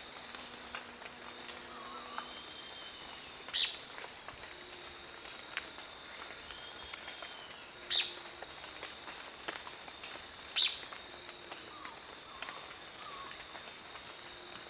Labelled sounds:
Chestnut-belted Gnateater (Conopophaga aurita)